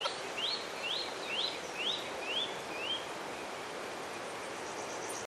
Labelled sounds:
Olivaceous Woodcreeper (Sittasomus griseicapillus)
- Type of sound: song
- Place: Terra de Areia, Rio Grande do Sul, Brazil
- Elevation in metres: 20
- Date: 2011-08-05 09:00